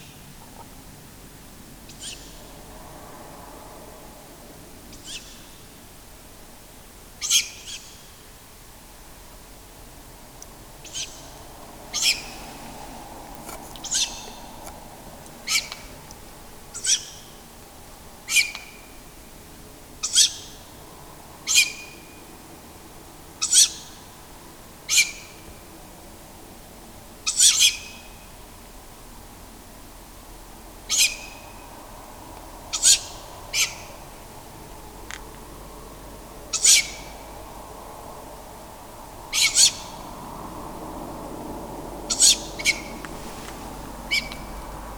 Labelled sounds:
Ural Owl (Strix uralensis)